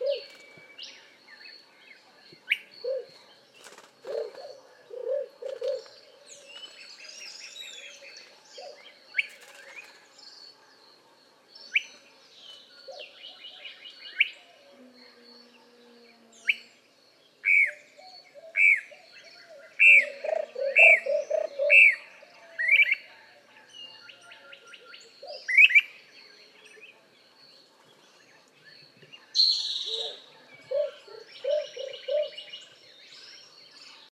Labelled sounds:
Russet-crowned Motmot (Momotus mexicanus)
- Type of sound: call